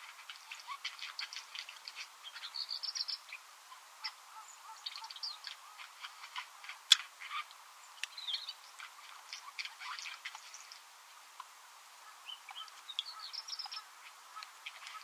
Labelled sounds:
Black Redstart (Phoenicurus ochruros)
- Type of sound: subsong